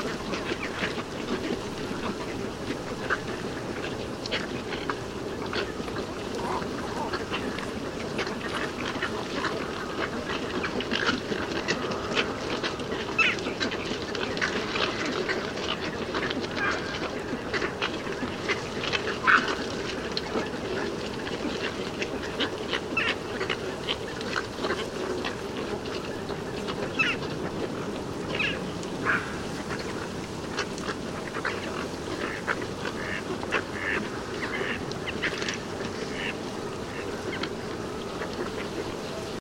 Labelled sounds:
Western Cattle Egret (Bubulcus ibis)
- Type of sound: call